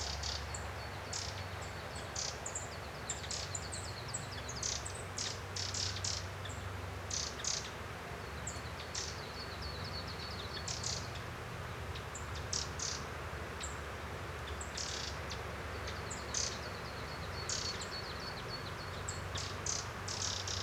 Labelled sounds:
Rufous-fronted Bushtit (Aegithalos iouschistos)
- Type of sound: call